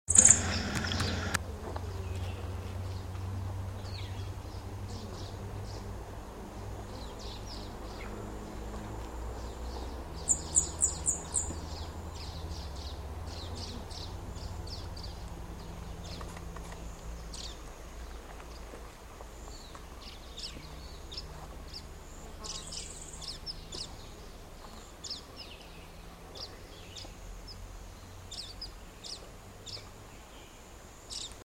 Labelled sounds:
Mauritius Grey White-eye (Zosterops mauritianus)
- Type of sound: call
- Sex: male
- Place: Pigeon wood area, Mauritius
- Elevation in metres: 600
- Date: 2013-12-03 07:00
- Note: Red Fody is the shrill zit notes and the loud trill, the white-eyes are in the background and louder after the trill